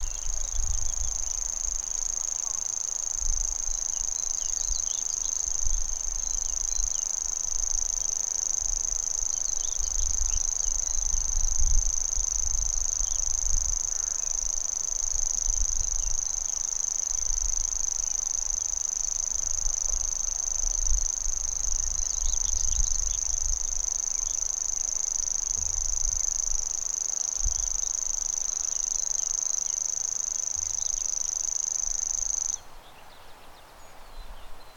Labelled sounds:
Common Grasshopper Warbler (Locustella naevia)
- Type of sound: song
- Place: Great Britain (near London), Greater London, England, United Kingdom
- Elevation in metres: 80
- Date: 2021-05-01 09:16